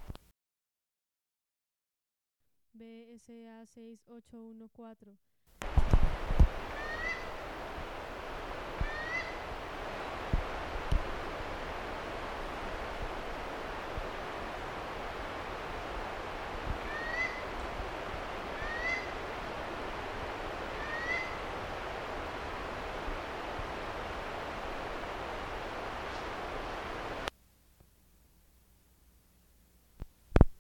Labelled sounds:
Black-billed Mountain Toucan (Andigena nigrirostris)
- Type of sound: call